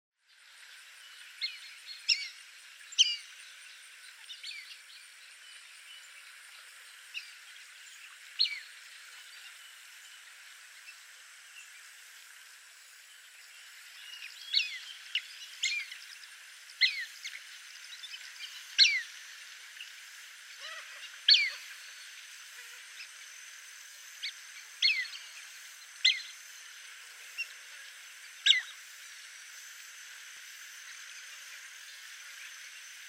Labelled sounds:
Black-bellied Whistling Duck (Dendrocygna autumnalis)
- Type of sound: call
- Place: Orlando Wetlands, Christmas, Orange County, Florida, United States
- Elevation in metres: 0
- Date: 2013-10-08 08:57
- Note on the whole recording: Several calling birds among a dozen scatttered birds on marsh. The bird making the single note call was perched low over the water on a tree